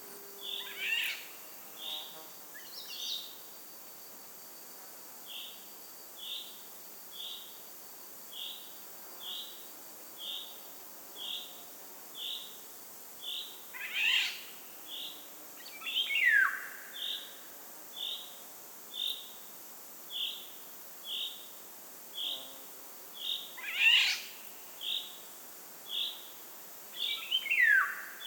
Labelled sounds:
Eurasian Golden Oriole (Oriolus oriolus)